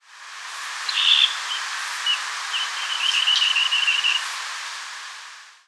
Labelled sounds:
Dunlin (Calidris alpina)
- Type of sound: nocturnal flight call
- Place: Skogen, Mölnlycke, Härryda, Västra Götalands län, Sweden
- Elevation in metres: 110
- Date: 2021-08-22 00:35
- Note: Recorded with Dodotronic Hi-Sound Mono EVO and Zoom F2-BT. Edits in Audacity: Hi/lo-pass filters to decrease traffic and noise, increased gain, very mild noise reduction